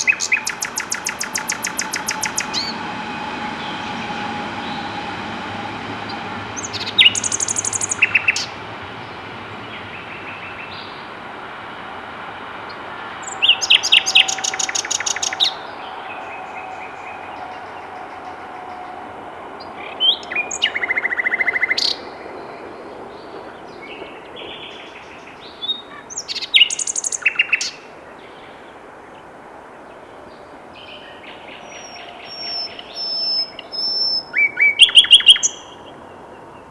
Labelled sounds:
Common Nightingale (Luscinia megarhynchos)
- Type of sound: song